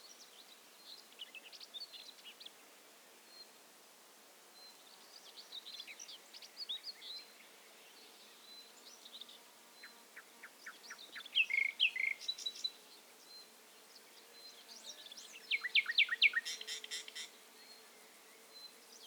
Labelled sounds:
Common Nightingale (Luscinia megarhynchos)
- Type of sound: song